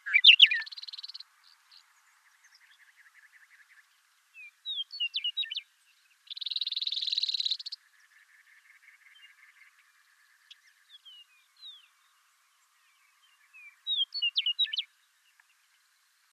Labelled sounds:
Western Meadowlark (Sturnella neglecta)